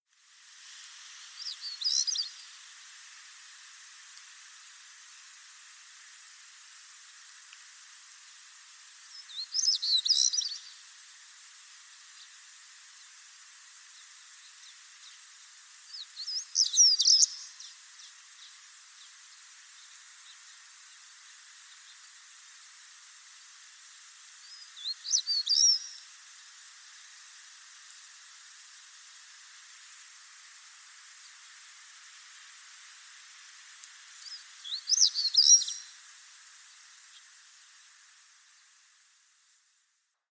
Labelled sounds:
European Stonechat (Saxicola rubicola)
- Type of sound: song
- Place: Moledo (near Vila Praia de Âncora), Caminha, Viana do Castelo, Portugal
- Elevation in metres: 10
- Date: 0221-04-12 18:51